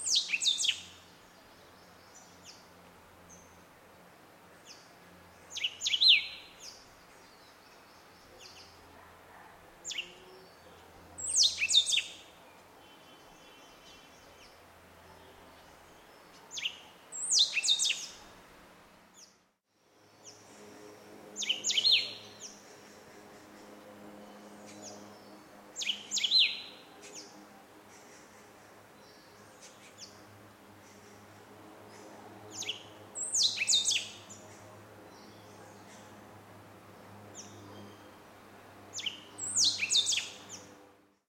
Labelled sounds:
Rusty Sparrow (Aimophila rufescens)
- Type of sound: song